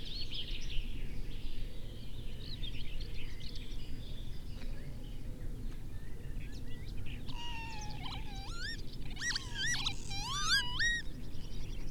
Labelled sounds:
Northern Lapwing (Vanellus vanellus)